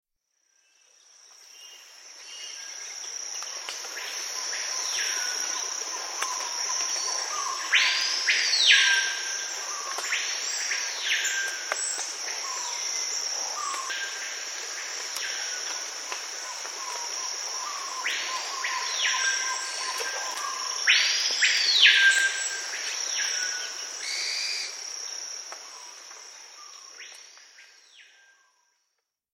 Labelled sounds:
Black-tailed Trogon (Trogon melanurus)
- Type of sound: song
- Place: Presidente Figueiredo, Amazonas, Brazil
- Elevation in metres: 50
- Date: 2010-07-24 07:20